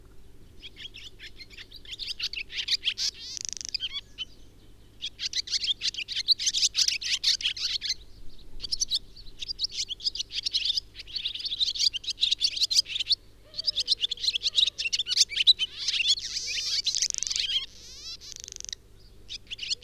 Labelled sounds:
Barn Swallow (Hirundo rustica)
- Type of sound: call, song
- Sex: male
- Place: Ryedale District (near Helperthorpe), North Yorkshire, England, United Kingdom
- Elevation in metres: 80
- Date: 2014-08-03 05:53
- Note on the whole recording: Swallow song and calls ... not filtered ... parabolic